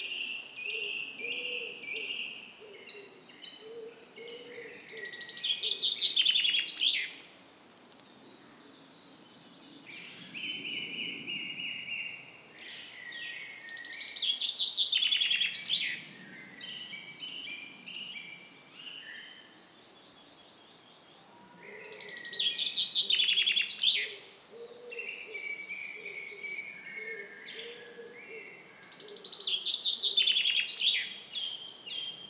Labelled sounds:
Common Chaffinch (Fringilla coelebs)
- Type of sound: song